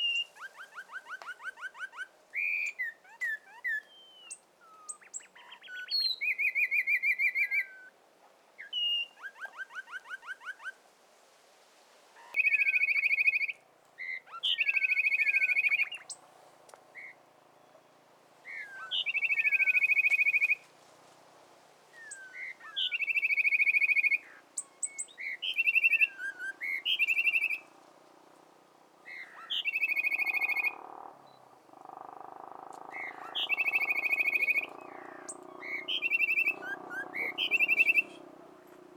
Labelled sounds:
Peruvian Wren (Cinnycerthia peruana)
- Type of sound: song